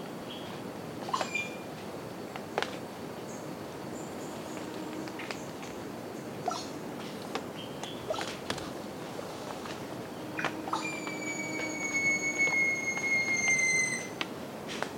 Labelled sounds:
Red-bellied Grackle (Hypopyrrhus pyrohypogaster)
- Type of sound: call, song
- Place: PNN Picachos, Guayabal, San vicente del Caguán, Caquetá, Colombia
- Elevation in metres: 1300
- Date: 1997-11-01